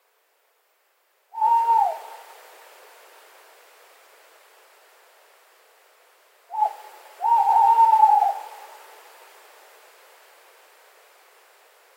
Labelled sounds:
Tawny Owl (Strix aluco)
- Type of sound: song